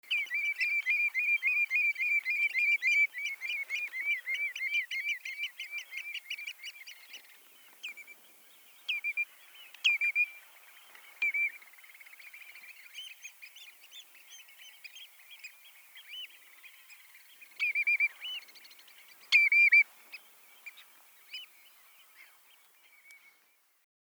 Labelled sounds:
Common Redshank (Tringa totanus)
- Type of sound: flight call, flight song, song
- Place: Borkum Süd, Wiesenbrüterschutzgebiet am Tüskedörsee, Niedersachsen, Germany
- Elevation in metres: 0
- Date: 2019-05-18 08:28